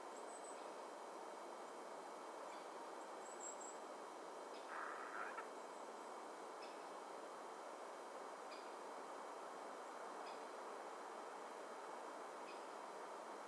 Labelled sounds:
Eurasian Jay (Garrulus glandarius)
- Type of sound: call